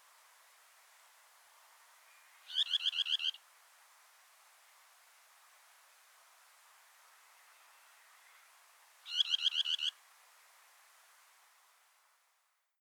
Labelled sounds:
Dunlin (Calidris alpina)
- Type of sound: alarm call